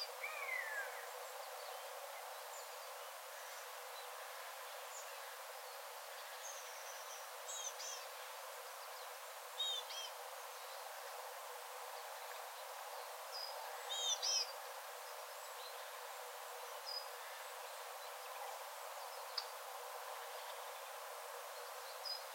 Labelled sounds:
Eurasian Blackcap (Sylvia atricapilla)
- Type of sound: alarm call
- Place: Bobingen / Schwettinger -in Bayern, Germany
- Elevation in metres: 516
- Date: 2018-09-06